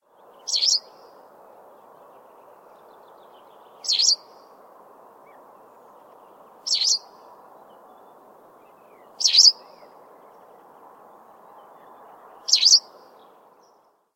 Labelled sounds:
White Wagtail (Motacilla alba)
- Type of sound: song
- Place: Vuontee, Laukaa, Central Finland, Finland
- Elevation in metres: 90
- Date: 2008-04-23 07:00